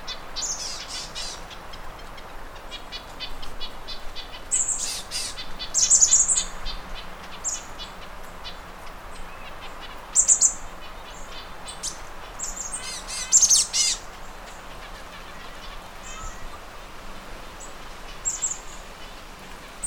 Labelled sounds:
Red-breasted Nuthatch (Sitta canadensis)